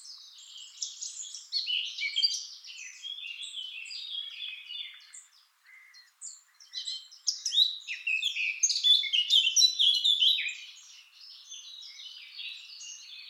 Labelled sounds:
Eurasian Blackcap (Sylvia atricapilla)
- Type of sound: song